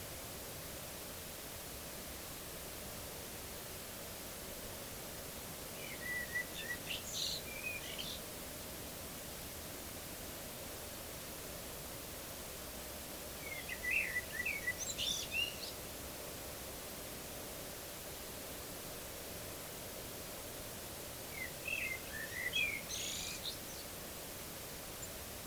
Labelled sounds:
Common Blackbird (Turdus merula)
- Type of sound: song